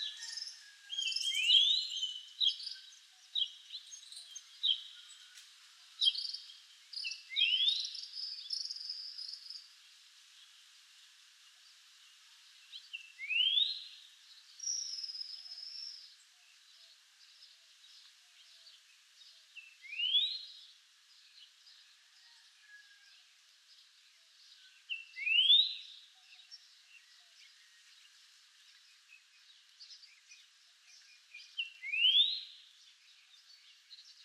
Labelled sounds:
Cinnamon-bellied Saltator (Saltator grandis)
- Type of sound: song